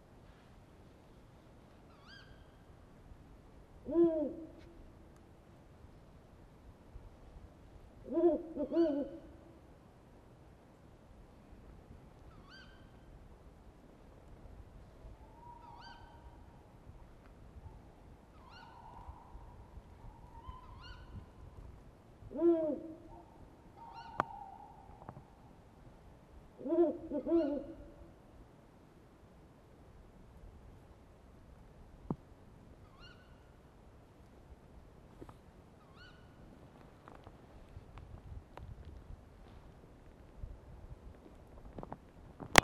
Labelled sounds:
Ural Owl (Strix uralensis)